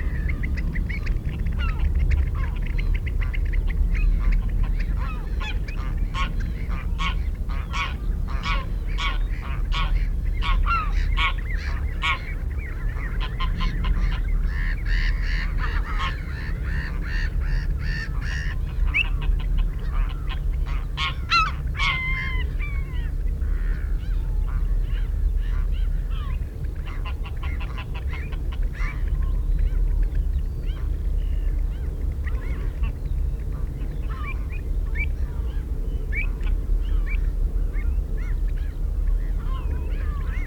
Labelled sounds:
Pied Avocet (Recurvirostra avosetta)
- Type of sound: call